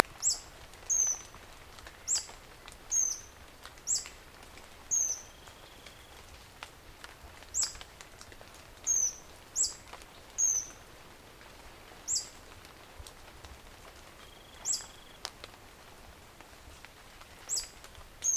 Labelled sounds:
Scale-throated Hermit (Phaethornis eurynome)
- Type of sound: song
- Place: Santo André, Santo André, State of São Paulo, Brazil
- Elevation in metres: 900
- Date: 2022-09-23 07:00